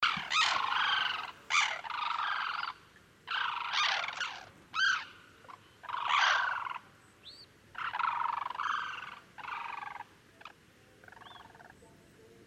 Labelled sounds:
Sarus Crane (Antigone antigone)
- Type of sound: call, flight call
- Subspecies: sharpii
- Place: Prolay, Kouk Thlok Kraom, Cambodia
- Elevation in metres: 20
- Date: 2015-03-04 09:00